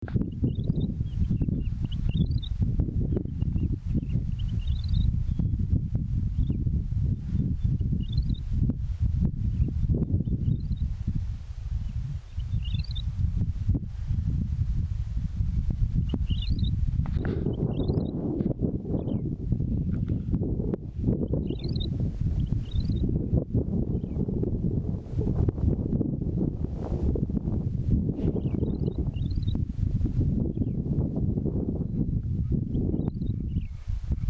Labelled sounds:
Large-billed Lark (Galerida magnirostris)
- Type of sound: call
- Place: Poskraal gravel road, Bloemfontein, Free State, South Africa
- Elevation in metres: 1400
- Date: 2019-08-24 09:00